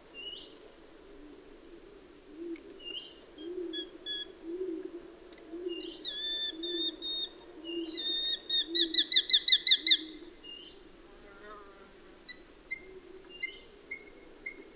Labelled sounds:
Eurasian Hobby (Falco subbuteo)
- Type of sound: song